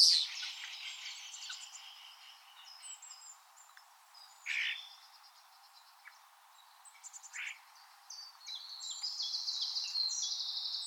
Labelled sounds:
Common Starling (Sturnus vulgaris)